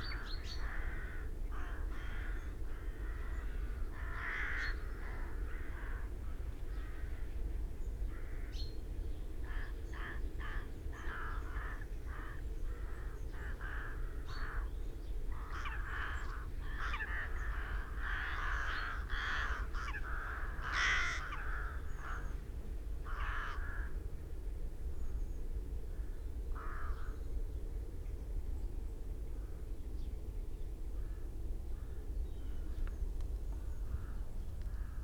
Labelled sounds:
Rook (Corvus frugilegus)